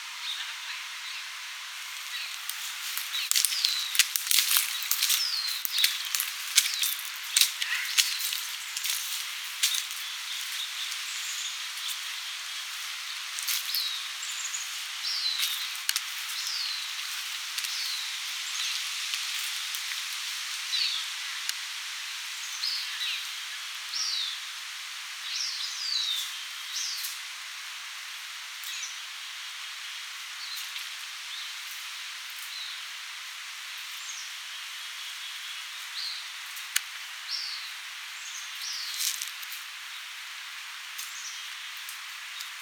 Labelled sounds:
Cooper's Hawk (Accipiter cooperii)